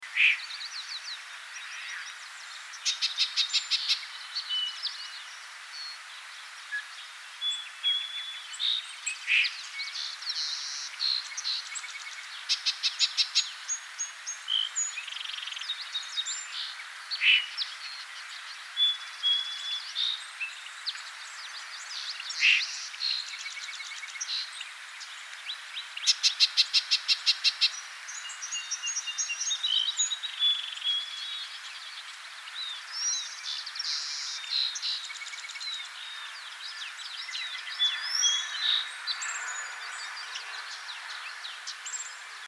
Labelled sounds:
Yellow-breasted Chat (Icteria virens)
- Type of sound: song
- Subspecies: auricollis
- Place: San Joquin Wildlife Sanctuary, Irvine, Orange County, California, United States
- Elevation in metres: 10
- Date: 2015-05-17 10:45